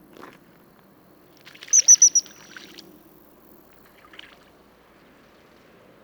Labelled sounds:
Common Kingfisher (Alcedo atthis)
- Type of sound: call
- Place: Bonneuil-Matours, Vienne, Nouvelle-Aquitaine, France
- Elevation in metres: 130
- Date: 2018-08-18 11:30